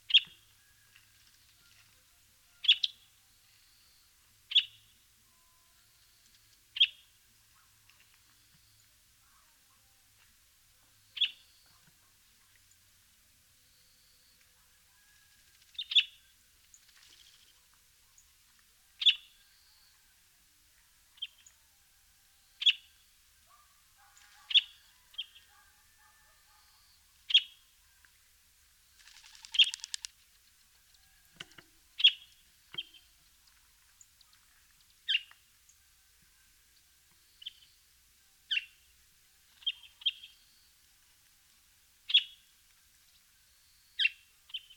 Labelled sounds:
Grey Silky-flycatcher (Ptiliogonys cinereus)
- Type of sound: call
- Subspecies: cinereus
- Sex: male
- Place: San Augustin Etla, camino al bosque, Mexico
- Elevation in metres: 1900
- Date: 2020-03-24 07:00
- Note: Wildtronics mono amplified, Tascam DR05 Audacity normalized -10db y aufilter